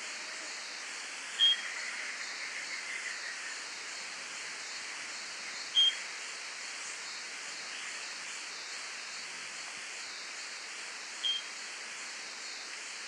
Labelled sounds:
Fiery-capped Manakin (Machaeropterus pyrocephalus)
- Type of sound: song